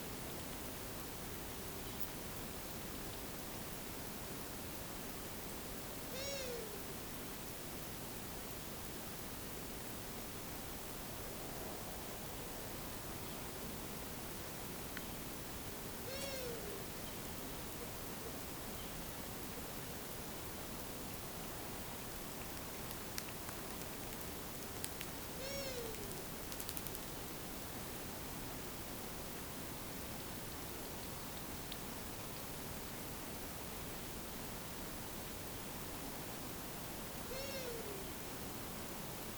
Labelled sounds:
Grey Partridge (Perdix perdix)